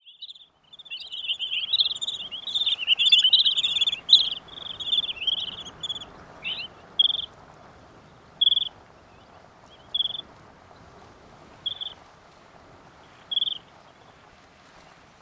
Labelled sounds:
Lesser Sand Plover (Charadrius mongolus)
- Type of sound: call, flight call
- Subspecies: mongolus
- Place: Jiuduansha Wetland National Nature Reserve, Shanghai, China
- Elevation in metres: 0
- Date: 2023-09-08 15:17
- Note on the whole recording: most likely ID